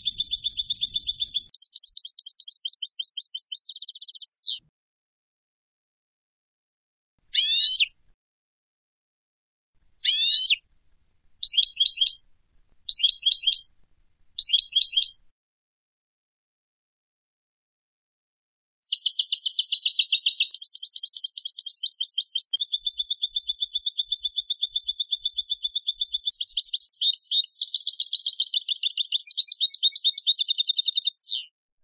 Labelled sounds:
European Goldfinch (Carduelis carduelis)
- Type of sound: song